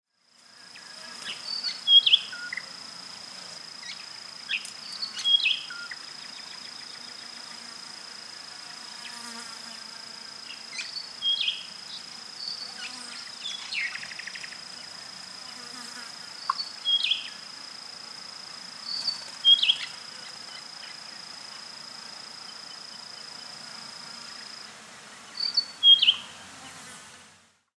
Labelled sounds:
Inland Thornbill (Acanthiza apicalis)
- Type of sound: song
- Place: Nombinnie Nature Reserve, New South Wales, Australia
- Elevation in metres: 160
- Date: 2021-10-06 18:30